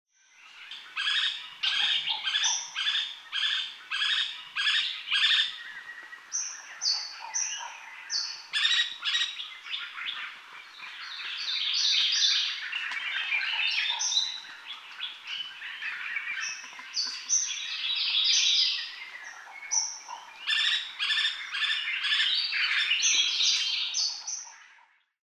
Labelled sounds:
Olive Woodpecker (Dendropicos griseocephalus)